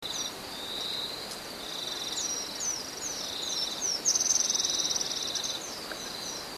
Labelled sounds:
Madagascar Mannikin (Lepidopygia nana)
- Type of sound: call
- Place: hrs Madagascar Lac Le Carat, Ambatofotsy, 20kms South of Antananarivo
- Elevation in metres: 1270
- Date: 2012-01-25 05:30